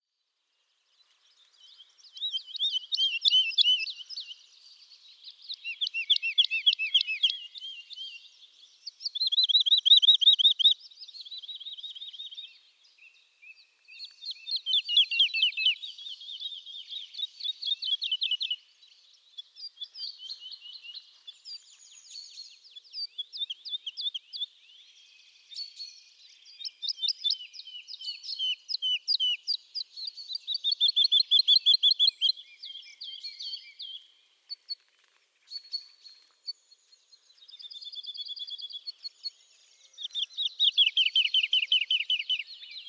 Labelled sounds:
Woodlark (Lullula arborea)
- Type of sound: song
- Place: Otterlo, Ede, Gelderland, Netherlands
- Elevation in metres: 60
- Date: 2021-05-14 19:55